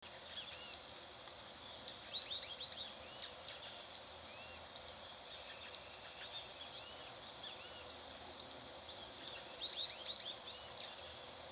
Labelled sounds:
Saw-billed Hermit (Ramphodon naevius)
- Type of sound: song
- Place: Bertioga, São Paulo, Brazil
- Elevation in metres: 10
- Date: 2021-06-26 07:00